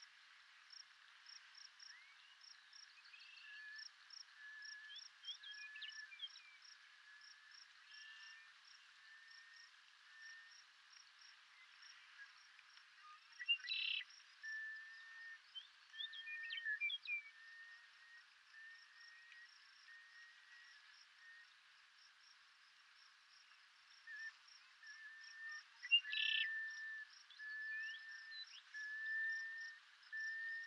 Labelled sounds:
Long-billed Curlew (Numenius americanus)
- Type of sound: song